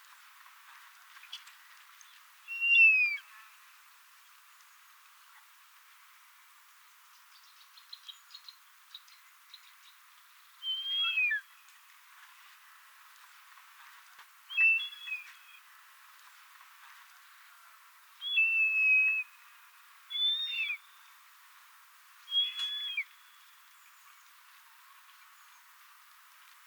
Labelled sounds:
Short-toed Snake Eagle (Circaetus gallicus)
- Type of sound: flight call
- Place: Scansano, Provincia di Grosseto, Toscana, Italy
- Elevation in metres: 380
- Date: 2015-09-05 10:00